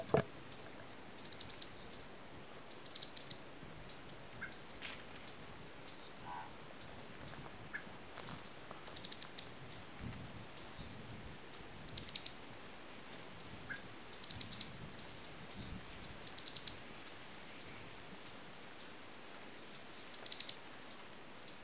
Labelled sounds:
Green Honeycreeper (Chlorophanes spiza)
- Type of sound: call, song
- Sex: male
- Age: adult
- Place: Córdoba (near Santa Ana del Tachira), Cordoba, Táchira, Venezuela
- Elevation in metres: 950
- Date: 2023-10-14 12:00